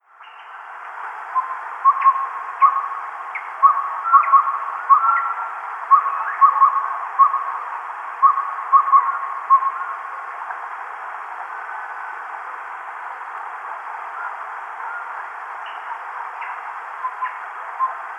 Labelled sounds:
Collared Owlet (Taenioptynx brodiei)
- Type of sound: song
- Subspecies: brodiei
- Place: Back to Nature Eco Resort - Pokhara, Kaski, Gandaki Province, Nepal
- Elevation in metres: 1000
- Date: 2023-11-01 06:05